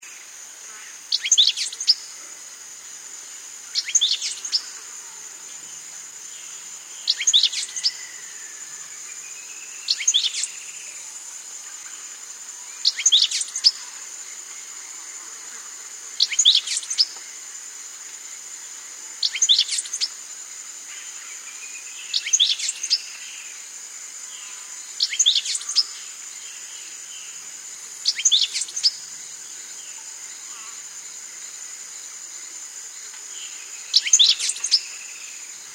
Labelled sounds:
White-vented Euphonia (Euphonia minuta)
- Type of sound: song
- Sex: male
- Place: Reserva Extrativista Alto Juruá. Foz do Breu, Brazil
- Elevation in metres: 240
- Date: 1999-09-14 17:26
- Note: Edge of várzea forest - song after playback of male in canopy